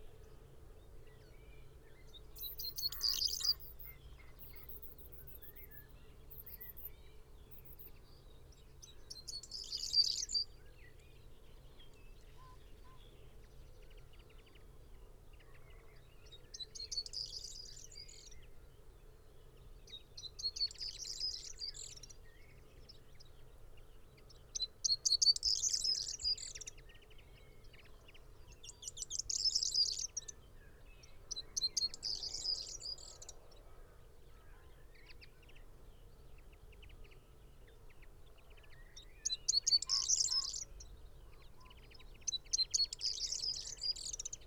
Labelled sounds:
Corn Bunting (Emberiza calandra)
- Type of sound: song
- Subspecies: calandra
- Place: Ryedale District (near West Lutton), North Yorkshire, England, United Kingdom
- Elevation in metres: 90
- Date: 2022-04-03 07:19